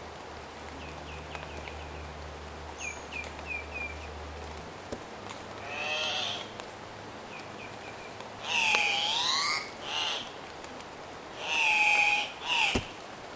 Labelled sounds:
Andean Cock-of-the-rock (Rupicola peruvianus)
- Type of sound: call